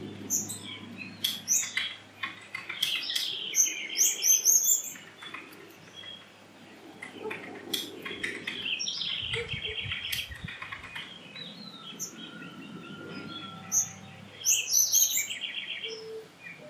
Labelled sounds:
Crowned Slaty Flycatcher (Griseotyrannus aurantioatrocristatus)
- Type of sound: song